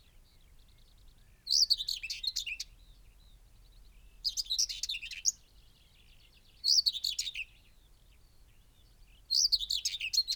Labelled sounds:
Common Whitethroat (Curruca communis)
- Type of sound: song